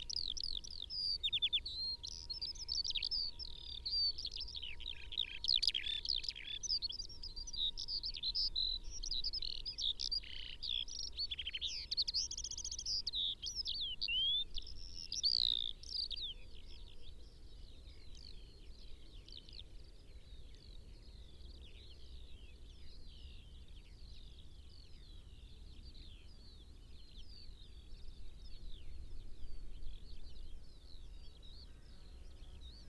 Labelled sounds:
Eurasian Skylark (Alauda arvensis)
- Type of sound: song